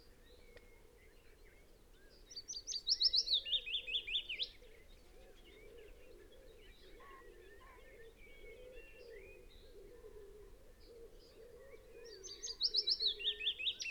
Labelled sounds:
Willow Warbler (Phylloscopus trochilus)
- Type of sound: song